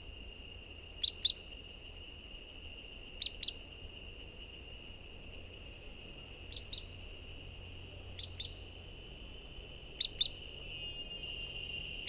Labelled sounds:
Scaled Antbird (Drymophila squamata)
- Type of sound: call